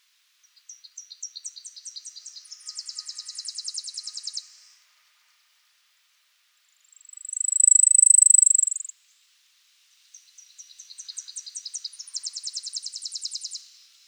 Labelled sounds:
Blackpoll Warbler (Setophaga striata)
- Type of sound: song